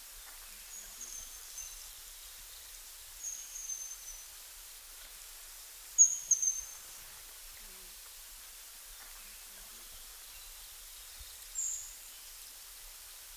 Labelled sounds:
African Dwarf Kingfisher (Ispidina lecontei)